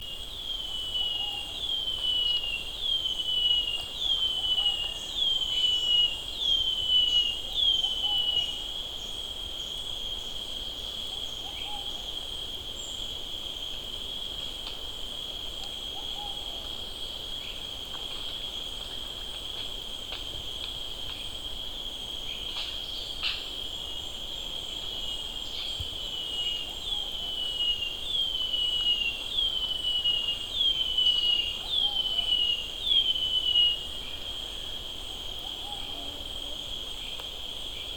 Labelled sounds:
Brown-headed Greenlet (Hylophilus brunneiceps)
- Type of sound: song
- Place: Tabajos tracks, Sao Gabriel da Cachoeira, Amazonas, Brazil
- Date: 2006-07-22 09:30
- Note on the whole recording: ID certainty 100%. (Archiv. tape 393 side A track 25 seq. C)